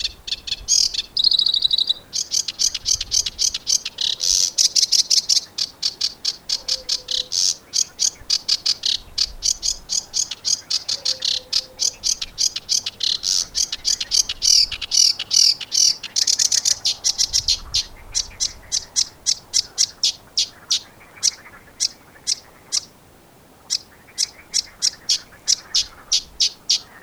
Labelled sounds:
Sedge Warbler (Acrocephalus schoenobaenus)
- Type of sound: song